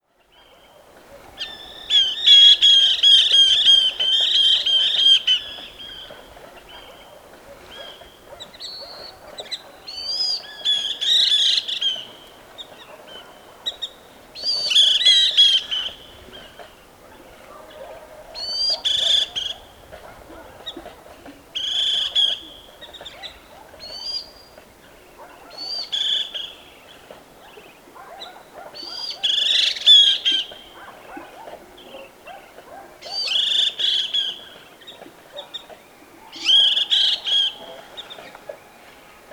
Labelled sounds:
White-throated Laughingthrush (Pterorhinus albogularis)
- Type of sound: call, song
- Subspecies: albogularis
- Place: Tarkeghyang (near Helambu), Bagmati, Central Region, Nepal
- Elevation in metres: 2600
- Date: 2023-03-30 18:14
- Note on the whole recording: Flock of eleven individuals headed to roosting site, flying past w/in 2-3 metres of the microphone